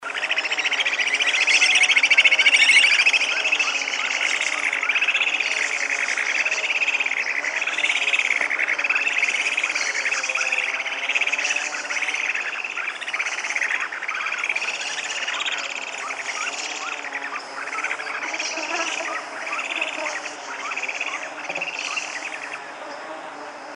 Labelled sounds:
Purus Jacamar (Galbalcyrhynchus purusianus)
- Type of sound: chorus
- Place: Reserva Extrativista Alto Juruá. Foz do Breu, Brazil
- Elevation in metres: 230
- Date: 1999-09-14 9:44
- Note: Forest edge in cleared area on bank of river. Chorus by three birds on landing, after flying between trees after playback